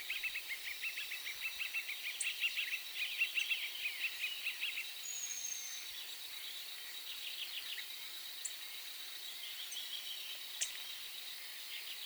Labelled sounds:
Masked Yellowthroat (Geothlypis aequinoctialis)
- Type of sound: song